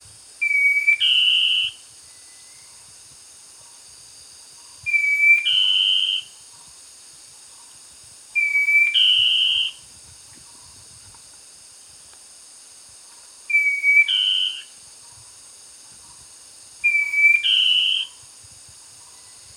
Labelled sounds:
Marbled Wren-Babbler (Turdinus marmoratus)
- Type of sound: song
- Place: Danau Ranau, Bukit Barisan Selatan NP, Lampung, Sumatra, Indonesia
- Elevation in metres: 1600
- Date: 2009-09-10